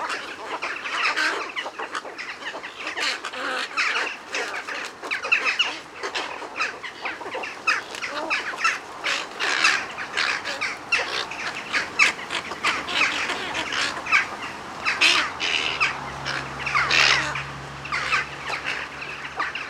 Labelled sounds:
Western Cattle Egret (Bubulcus ibis)